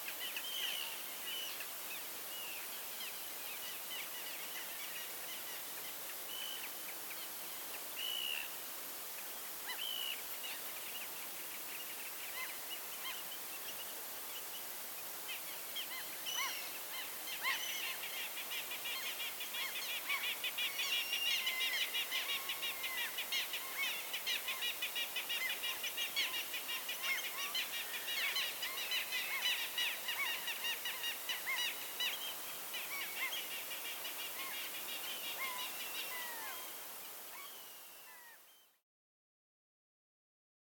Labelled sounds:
Little Gull (Hydrocoloeus minutus)